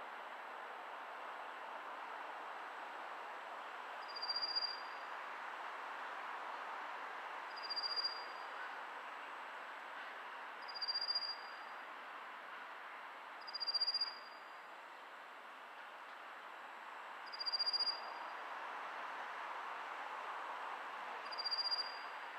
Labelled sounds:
Rufous-faced Warbler (Abroscopus albogularis)
- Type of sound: song